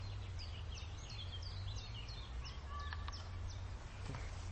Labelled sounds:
Common Chiffchaff (Phylloscopus collybita)
- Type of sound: song
- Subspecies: collybita
- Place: Gmina Kęty (near Kęty), Powiat oświęcimski, Małopolskie, Poland
- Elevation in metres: 280
- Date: 2021-05-24 18:45